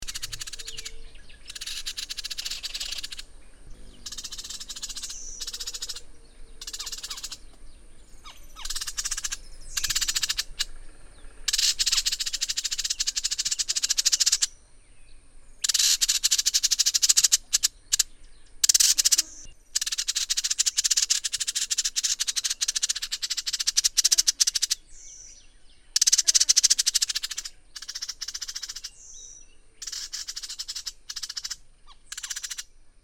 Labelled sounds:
Sinaloa Wren (Thryophilus sinaloa)
- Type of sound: alarm call
- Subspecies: cinereus
- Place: Las Cabras, Álamos, Sonora, Mexico
- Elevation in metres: 300
- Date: 2019-07-24 08:30
- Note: perhaps scolding a snake that I could not see; several intervals altered